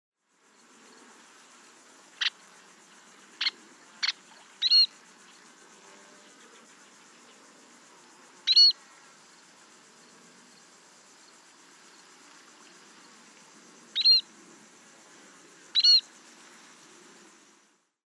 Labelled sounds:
Least Tern (Sternula antillarum)
- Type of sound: call
- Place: Biolab Road, Canaveral National Seashore, Brevard County, Florida, United States
- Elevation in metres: 0
- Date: 2013-07-12 11:30
- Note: calls from a flock of several dozen juveniles and adults, partly obscured by vegitation so I could not spot calling individuals